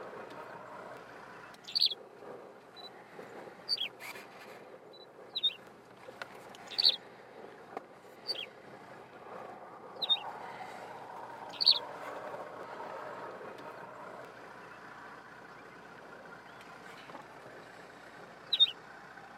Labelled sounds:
Plain-backed Pipit (Anthus leucophrys)
- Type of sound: call
- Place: Port Alfred, Western District, Eastern Cape, South Africa
- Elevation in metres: 40
- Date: 2016-10-15 12:00